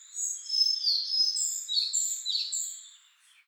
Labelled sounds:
Collared Flycatcher (Ficedula albicollis)
- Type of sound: song
- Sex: male
- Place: Offenbach (near Frankfurt am Main), Darmstadt, Hessen, Germany
- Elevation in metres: 160
- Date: 2021-05-24 21:00